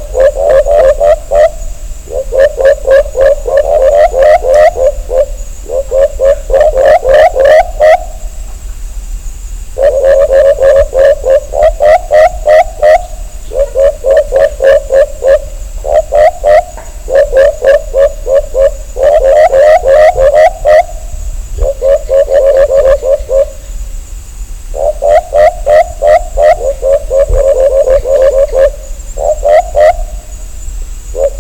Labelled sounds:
Alor Boobook (Ninox plesseni)
- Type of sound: song